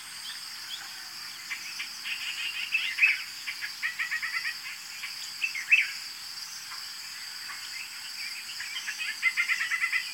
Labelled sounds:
Grey-olive Greenbul (Phyllastrephus cerviniventris)
- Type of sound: song
- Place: Mazimbu, Morogoro, Tanzania
- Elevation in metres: 500
- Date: 2011-12-05 08:00
- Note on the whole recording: Several other spp. on this recording. Riverine forest/shrub near gardens/agricultural areas